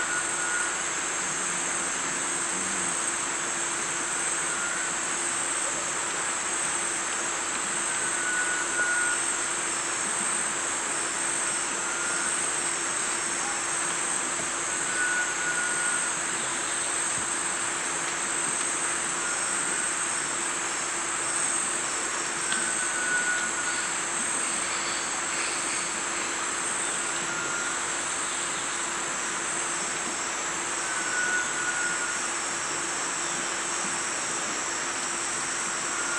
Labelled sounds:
Sunbittern (Eurypyga helias)